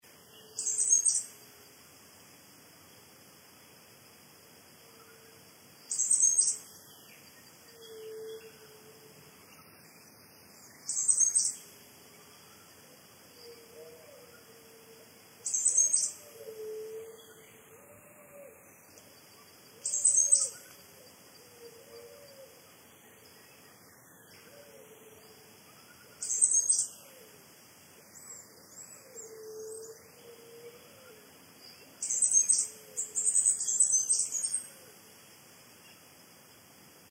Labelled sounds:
Sooty Grassquit (Asemospiza fuliginosa)
- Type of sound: song
- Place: Fazenda Palmeiras, Amparo, São Paulo, Brazil
- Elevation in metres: 750
- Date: 2014-12-16 06:30